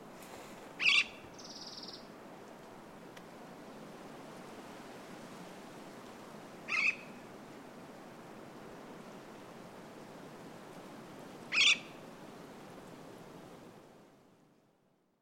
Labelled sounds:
Slender-billed Parakeet (Enicognathus leptorhynchus)
- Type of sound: call
- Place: Parque Nacional Chiloe, Chiloe, X Región, Chile
- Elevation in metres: 10
- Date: 2019-10-22 12:30